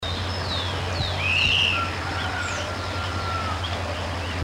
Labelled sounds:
Yellow-bellied Elaenia (Elaenia flavogaster)
- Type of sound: call
- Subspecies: flavogaster
- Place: Finca El Emporio (represa), Villa de Leyva, Boyaca, Colombia
- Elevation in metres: 2150
- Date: 2000-05-19 07:30